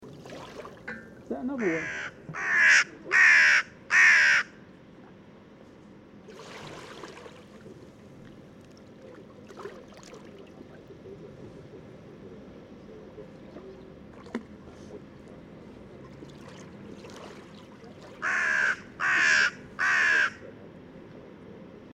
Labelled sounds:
Hooded Crow (Corvus cornix)
- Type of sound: song
- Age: adult
- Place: Portree Ferry Terminal (near Portree), Highland Council, Scotland, United Kingdom
- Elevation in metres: 10
- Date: 2019-11-06 12:30